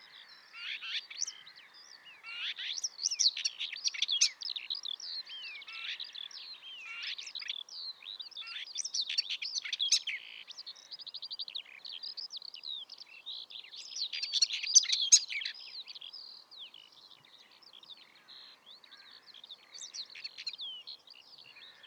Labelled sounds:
Common Whitethroat (Curruca communis)
- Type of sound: song